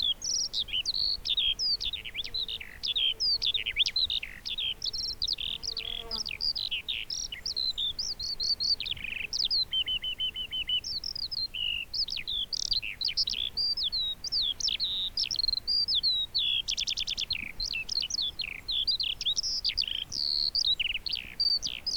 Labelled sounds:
Eurasian Skylark (Alauda arvensis)
- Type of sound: song